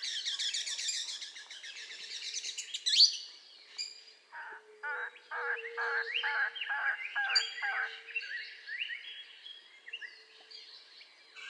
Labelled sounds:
Thick-billed Kingbird (Tyrannus crassirostris)
- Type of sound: call